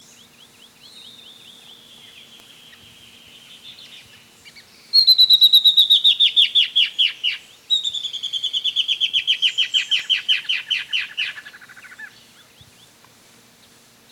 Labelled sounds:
White-bellied Antbird (Myrmeciza longipes)